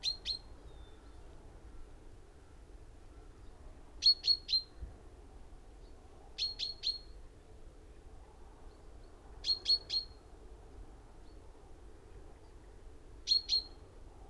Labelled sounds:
Common Chaffinch (Fringilla coelebs)
- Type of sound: call, wing beats
- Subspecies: coelebs
- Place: Ryedale District (near Helperthorpe), North Yorkshire, England, United Kingdom
- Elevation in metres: 80
- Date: 2022-01-22 07:55